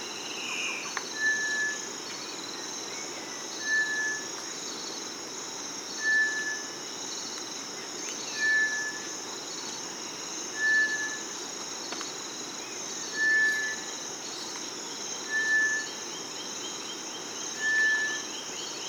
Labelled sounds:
Cinereous Tinamou (Crypturellus cinereus)
- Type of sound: song